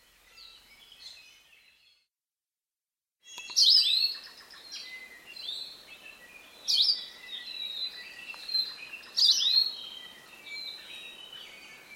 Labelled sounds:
Hawaii Creeper (Loxops mana)
- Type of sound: call